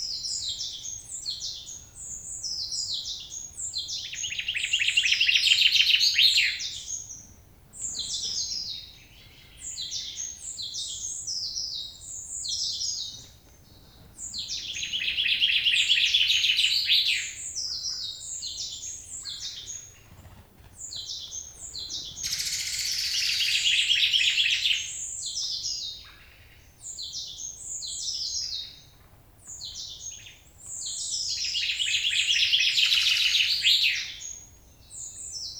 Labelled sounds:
Common Chaffinch (Fringilla coelebs)
- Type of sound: song